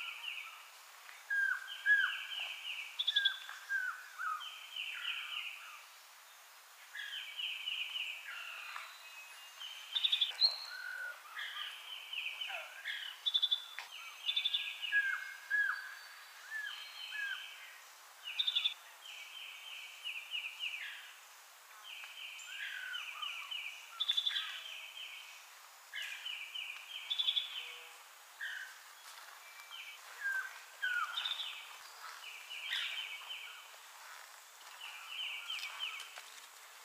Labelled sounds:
Collared Trogon (Trogon collaris)